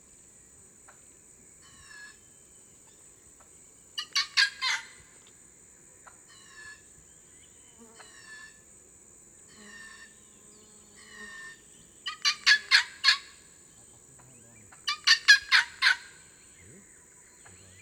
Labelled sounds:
Red-throated Caracara (Ibycter americanus)